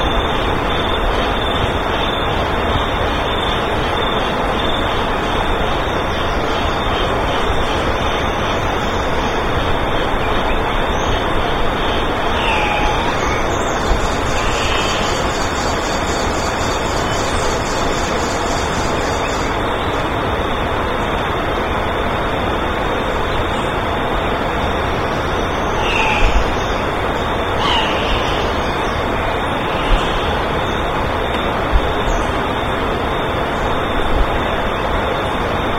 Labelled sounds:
Andean Cock-of-the-rock (Rupicola peruvianus)
- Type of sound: song